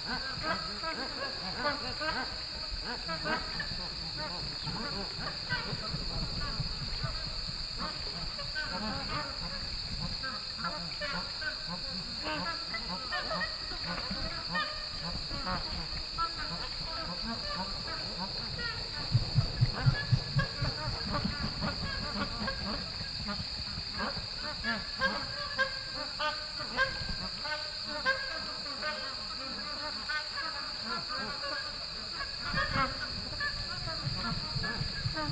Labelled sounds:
Magpie Goose (Anseranas semipalmata)
- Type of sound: call